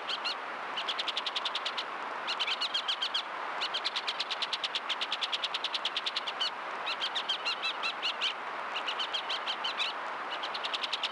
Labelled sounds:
Rufous-fronted Parakeet (Bolborhynchus ferrugineifrons)
- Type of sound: call